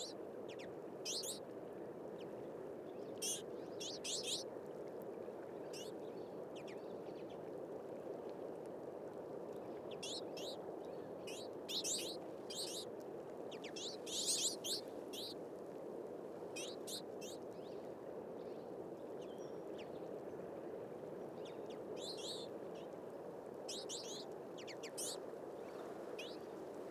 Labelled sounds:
Twite (Linaria flavirostris)